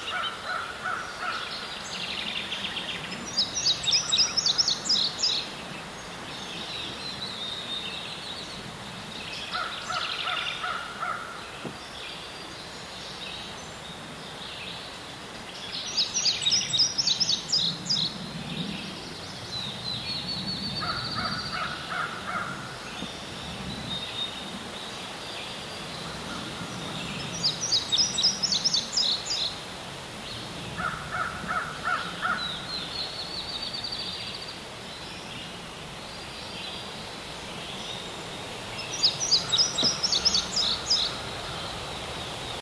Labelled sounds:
Indigo Bunting (Passerina cyanea)
- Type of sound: song